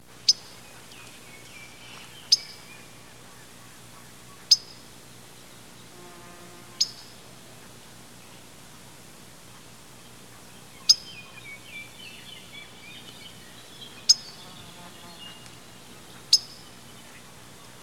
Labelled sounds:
Blue Grosbeak (Passerina caerulea)
- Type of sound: call
- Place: Cola de Caballo area, Nuevo Leon, Mexico
- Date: 2000-05-30 07:00
- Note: ID certainty 80%. (Archiv. tape 101 side A track 55 seq. A)